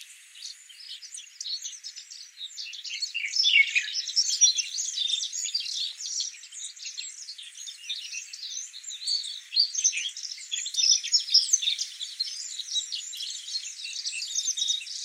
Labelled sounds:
Black-faced Bunting (Emberiza spodocephala)
- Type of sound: song